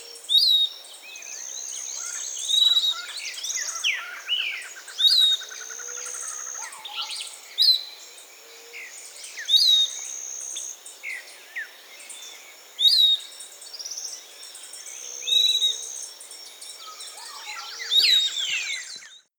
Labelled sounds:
Piratic Flycatcher (Legatus leucophaius)
- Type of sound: song
- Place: Mana Dulce, Cundinamarca, Colombia
- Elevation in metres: 380
- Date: 2020-04-13 09:30